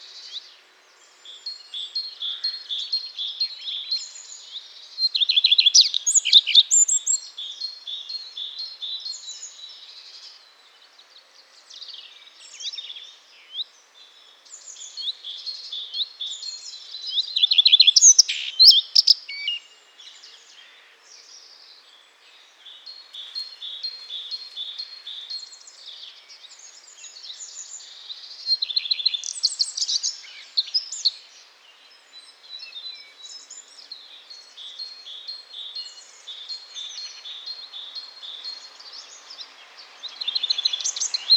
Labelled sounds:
Common Redstart (Phoenicurus phoenicurus)
- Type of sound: song